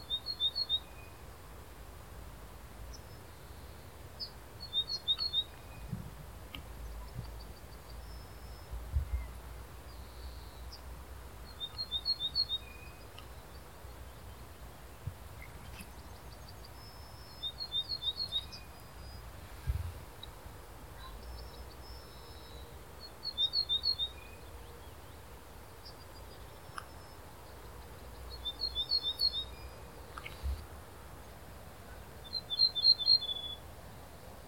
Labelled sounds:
Ortolan Bunting (Emberiza hortulana)
- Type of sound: song